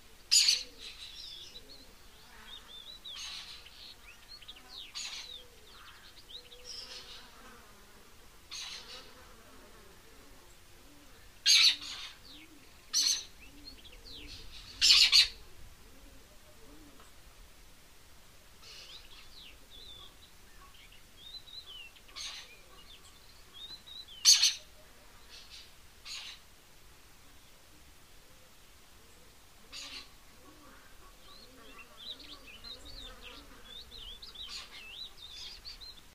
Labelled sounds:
Lesser Kestrel (Falco naumanni)